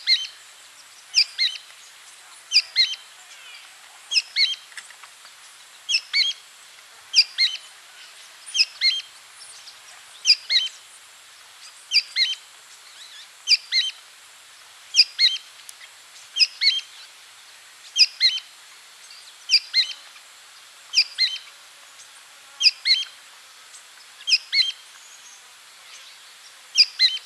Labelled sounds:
Sooty-fronted Spinetail (Synallaxis frontalis)
- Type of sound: song